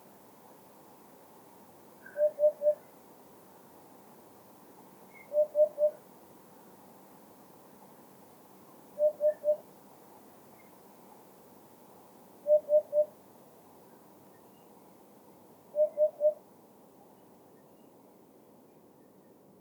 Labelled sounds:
Eurasian Hoopoe (Upupa epops)
- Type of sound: song